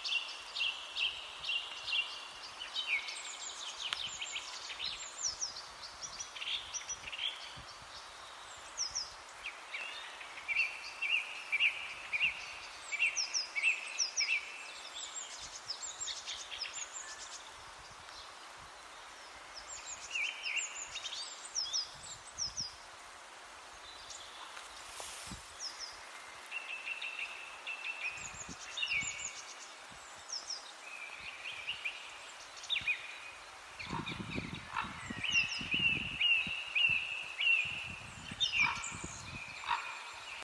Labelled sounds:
Song Thrush (Turdus philomelos)
- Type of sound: song